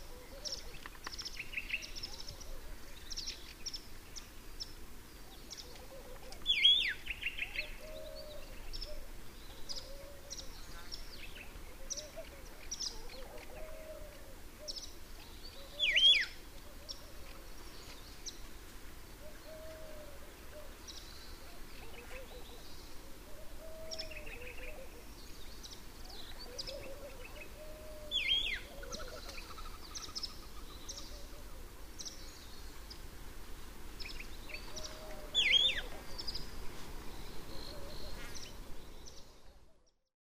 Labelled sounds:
Tristram's Starling (Onychognathus tristramii)
- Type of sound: call